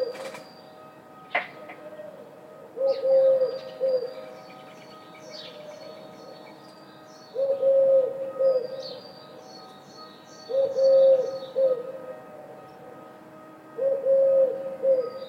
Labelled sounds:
Eurasian Collared Dove (Streptopelia decaocto)
- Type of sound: song